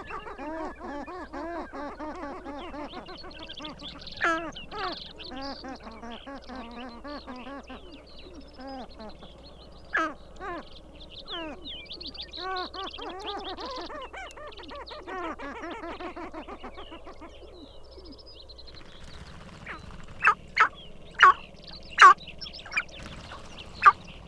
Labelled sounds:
Sharp-tailed Grouse (Tympanuchus phasianellus)